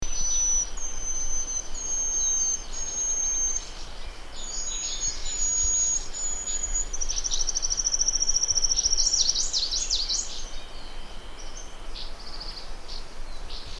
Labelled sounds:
Yellow-bellied Bush Warbler (Horornis acanthizoides)
- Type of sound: song
- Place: Tang Jia He Nature Reserve, Sichuan, China
- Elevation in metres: 3100
- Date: 2012-06-18 11:00
- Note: Only one full song phrase on this cut - lacking the first 1-2 notes